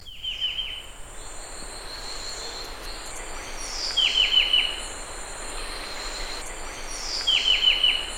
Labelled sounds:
White-breasted Wood Wren (Henicorhina leucosticta)
- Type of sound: song
- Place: Nusagandi NP, Panama
- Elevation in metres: 600
- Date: 1995-04-16
- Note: ID certainty 80%. (Archiv. tape 27 side A track 18 seq. A)